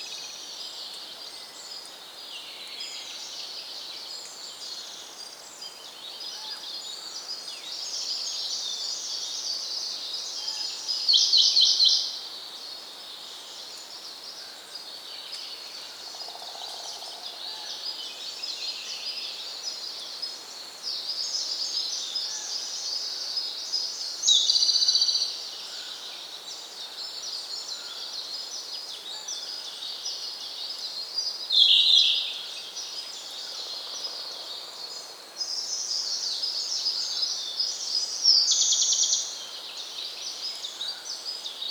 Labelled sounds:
Common Chiffchaff (Phylloscopus collybita)
- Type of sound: song